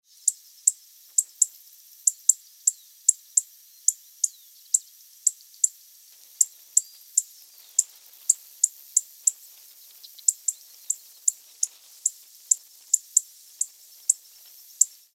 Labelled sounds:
Bay-capped Wren-Spinetail (Spartonoica maluroides)
- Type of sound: song
- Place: Ceibas, Entre Rios, Argentina
- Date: 2000-12-18